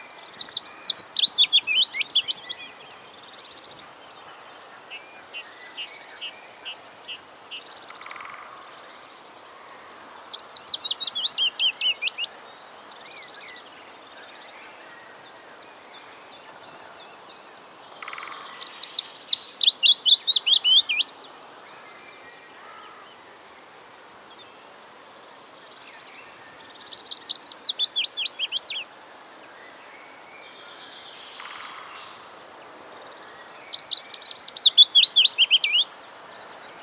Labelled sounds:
Willow Warbler (Phylloscopus trochilus)
- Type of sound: song
- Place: De Zoom - Kalmthoutse Heide (near Kalmthout), Antwerp, Flanders, Belgium
- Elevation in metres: 20
- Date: 2021-04-02 00:00